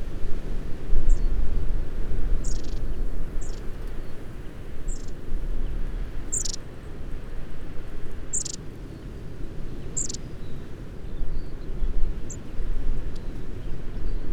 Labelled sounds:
Long-tailed Tit (Aegithalos caudatus)
- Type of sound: call